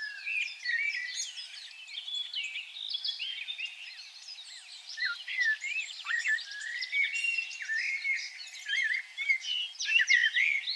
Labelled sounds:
Common Blackbird (Turdus merula)
- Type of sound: song